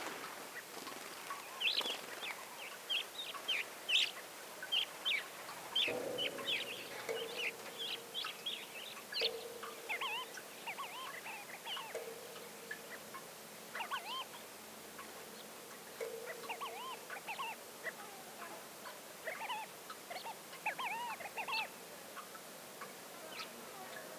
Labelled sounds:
Namaqua Sandgrouse (Pterocles namaqua)
- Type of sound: call